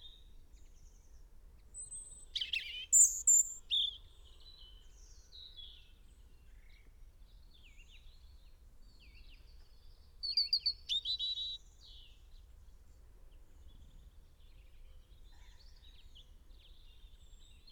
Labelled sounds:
European Robin (Erithacus rubecula)
- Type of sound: song